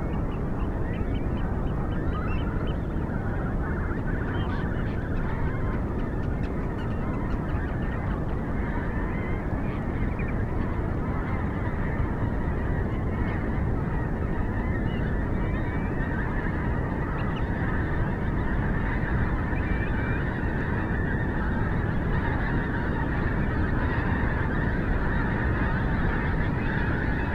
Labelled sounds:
Pink-footed Goose (Anser brachyrhynchus)